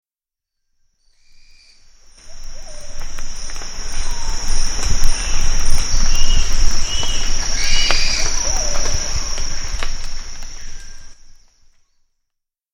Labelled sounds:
Zimmer's Flatbill (Tolmomyias assimilis)
- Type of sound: song
- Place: Brazil Presidente Figueiredo, Amazonas, Brazil
- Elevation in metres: 50
- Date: 2010-07-22 08:00